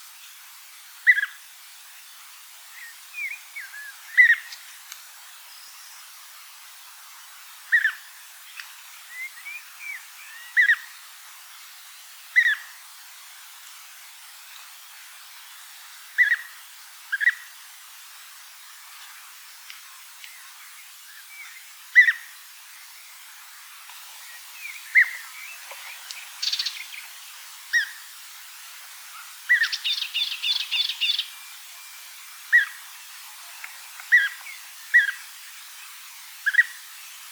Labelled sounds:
European Bee-eater (Merops apiaster)
- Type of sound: call